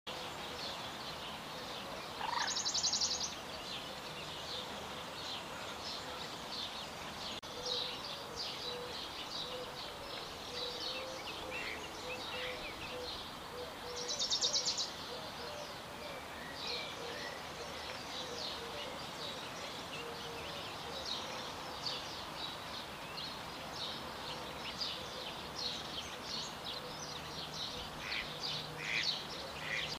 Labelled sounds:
Western Bonelli's Warbler (Phylloscopus bonelli)
- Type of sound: call, song
- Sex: male
- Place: parque del alamillo, sevilla, andalucía, Spain
- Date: 2015-05-10
- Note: Macho migratorio haciendo escala. Un gran parque periurbano en el que la práctica totalidad de la vegetación es autóptona. También se aprovechó la corriente del río Guadalquivir para construir dos lagunas. Por su gran tamaño, diversidad vegetal y cercanía al cauce del río tiene una gran diversidad de especies